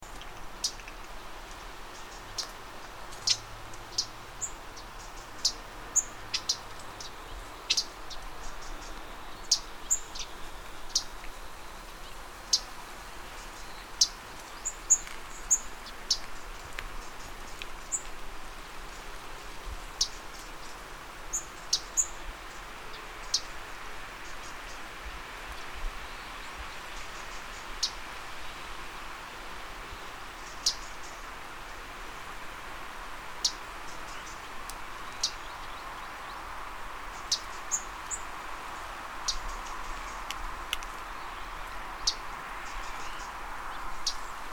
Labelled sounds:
Common Yellowthroat (Geothlypis trichas)